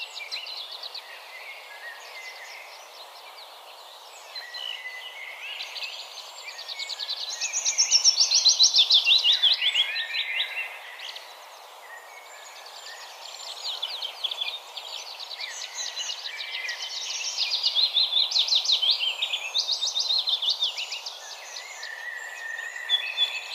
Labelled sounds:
Willow Warbler (Phylloscopus trochilus)
- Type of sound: song